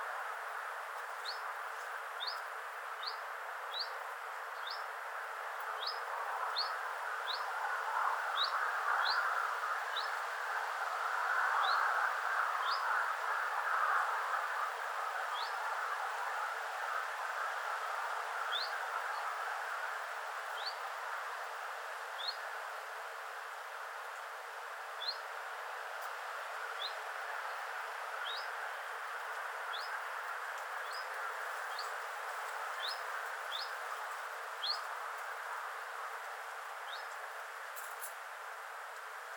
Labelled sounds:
Common Chiffchaff (Phylloscopus collybita)
- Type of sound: call